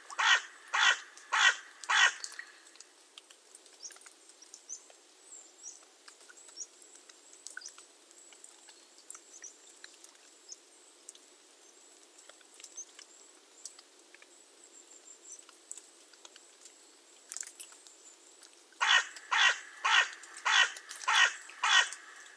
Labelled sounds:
Hooded Crow (Corvus cornix)
- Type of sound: call